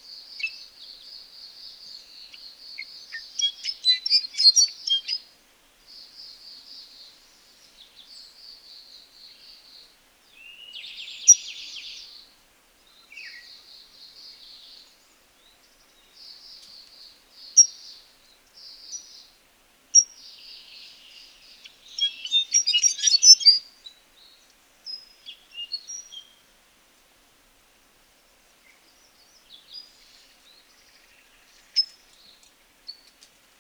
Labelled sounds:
Sharpe's Starling (Poeoptera sharpii)
- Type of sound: call, song
- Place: Harenna Forest, Ethiopia
- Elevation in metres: 2100
- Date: 2015-01-03 09:10